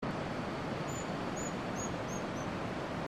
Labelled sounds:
Fine-barred Piculet (Picumnus subtilis)
- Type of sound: song
- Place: San Lorenzo, Cusco, Peru
- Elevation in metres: 1100
- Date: 2011-11-20 8:00